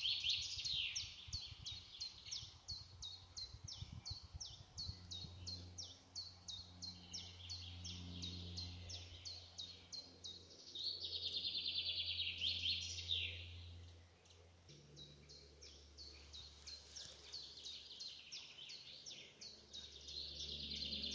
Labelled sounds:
Common Chiffchaff (Phylloscopus collybita)
- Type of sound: song